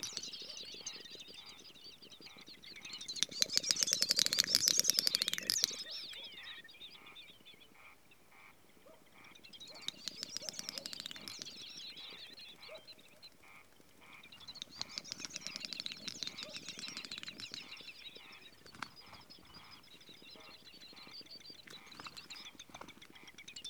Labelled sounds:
Great Snipe (Gallinago media)